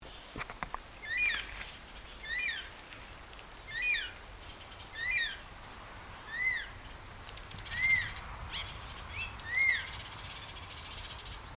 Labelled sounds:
Black-headed Grosbeak (Pheucticus melanocephalus)
- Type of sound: call
- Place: Madera Canyon, Santa Cruz Co., Arizona, United States
- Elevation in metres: 1500
- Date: 2019-07-21 11:00
- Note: About 20m away in oak/juniper woodland. Female/juvenile type bird. Same individual as XC511238